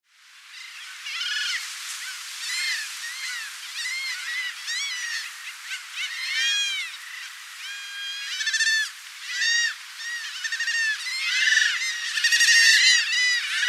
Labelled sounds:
Grey Gull (Leucophaeus modestus)
- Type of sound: song
- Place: Arica-Hotel Arica, I Region, Chile
- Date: 1999-11-01